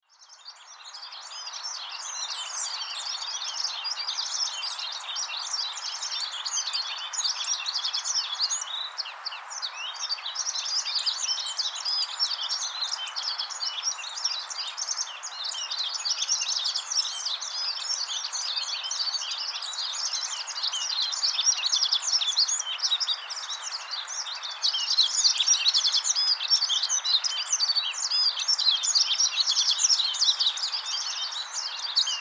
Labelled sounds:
Yellow-throated Bunting (Emberiza elegans)
- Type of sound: song
- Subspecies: elegans
- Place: West Daejeon, South Korea
- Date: 2012-04-01 18:27